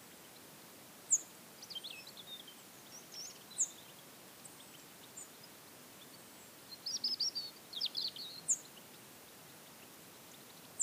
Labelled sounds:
Cirl Bunting (Emberiza cirlus)
- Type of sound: call